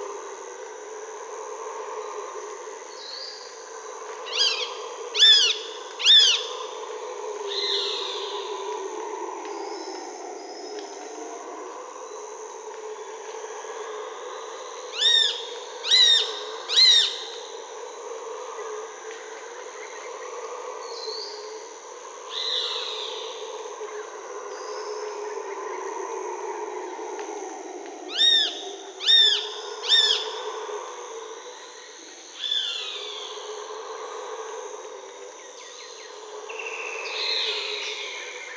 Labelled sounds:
Roadside Hawk (Rupornis magnirostris)
- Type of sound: song